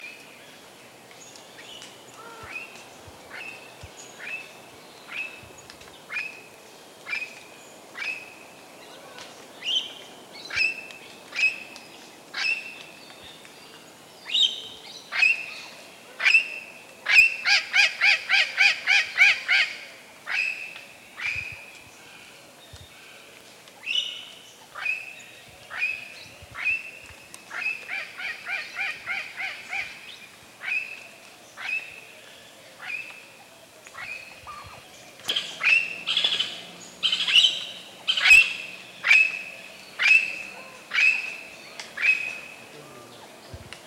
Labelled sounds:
Lilac-crowned Amazon (Amazona finschi)
- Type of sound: call
- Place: Singayta, San Blas, Nayarit, Mexico
- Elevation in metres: 50
- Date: 2002-03-31 07:00
- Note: ID certainty 100%. (Archiv. tape 144 side B track 21 seq. A)